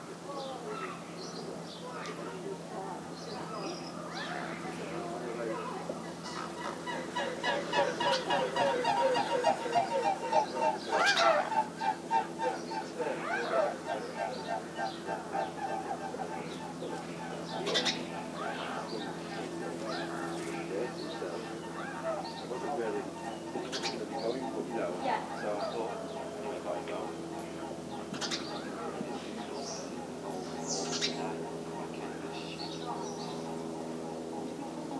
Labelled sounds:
Mute Swan (Cygnus olor)
- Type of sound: call, flight call
- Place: Knott End-on-Sea, Fylde, Lancashire, England, United Kingdom
- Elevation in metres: 0
- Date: 2017-11-15 12:08